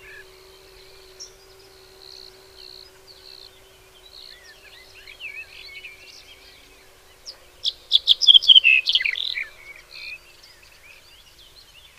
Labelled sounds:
Black-headed Bunting (Emberiza melanocephala)
- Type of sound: song